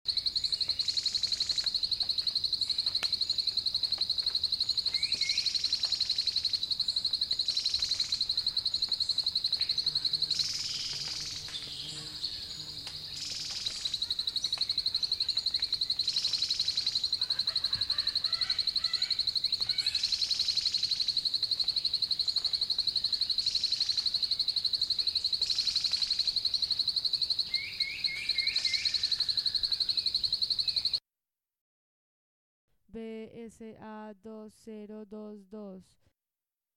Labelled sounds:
Black-faced Antbird (Myrmoborus myotherinus)
- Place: PNN Chiribiquete, sararamano, Colombia
- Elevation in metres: 350
- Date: 2000-01-04